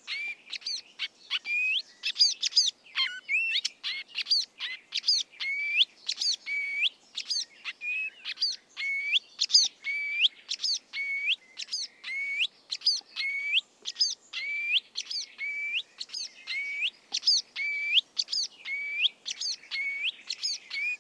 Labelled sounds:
Icterine Warbler (Hippolais icterina)
- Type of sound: song